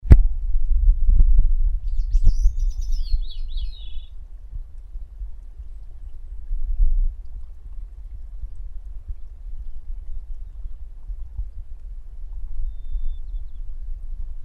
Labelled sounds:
Grey-cheeked Thrush (Catharus minimus)
- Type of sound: song
- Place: Division No. 10, Subd. A, Division No. 10, Newfoundland and Labrador, Canada
- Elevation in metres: 260
- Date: 2015-07-03 18:00